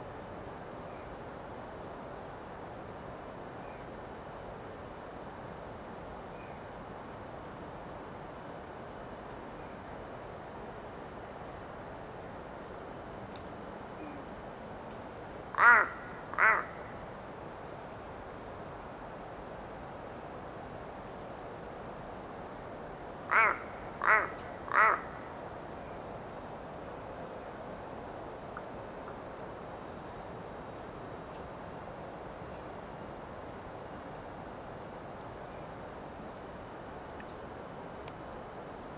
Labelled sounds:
Large-billed Crow (Corvus macrorhynchos)
- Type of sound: call